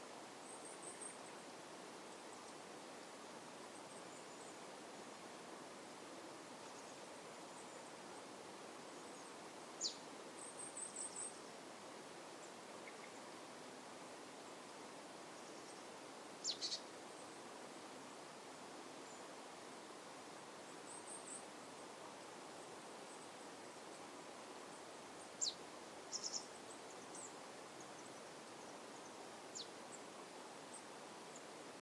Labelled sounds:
Marsh Tit (Poecile palustris)